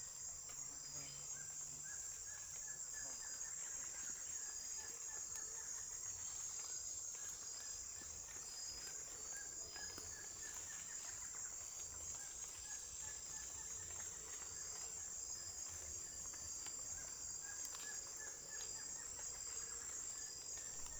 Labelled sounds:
Northern Slaty Antshrike (Thamnophilus punctatus)
- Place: Manaus, Amazonas, Brazil
- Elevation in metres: 80
- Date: 2020-12-29 16:00